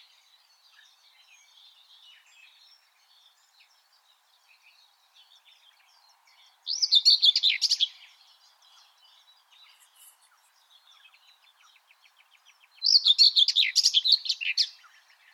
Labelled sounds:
Common Whitethroat (Curruca communis)
- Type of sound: song